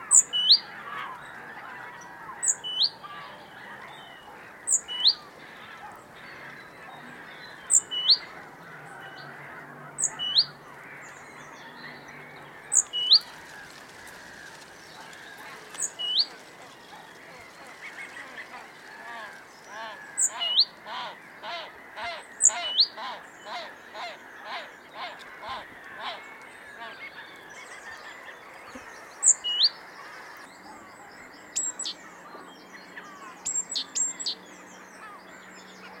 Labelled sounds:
Great Tit (Parus major)
- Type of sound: call
- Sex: male
- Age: adult
- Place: Bernissart, Hainaut, Wallonie, Belgium
- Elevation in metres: 20
- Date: 2020-03-06 18:00
- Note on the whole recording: Unedited record, sequence is cut. A male was calling, the female was below in a willow tree.ME66 + ZOOM H5